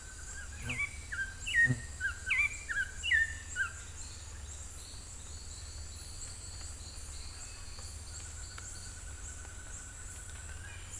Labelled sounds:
Red-throated Ant Tanager (Habia fuscicauda)
- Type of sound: song
- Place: Pipeline Road, Soberania National Park, Panama
- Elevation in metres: 70
- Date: 2017-05-06 06:07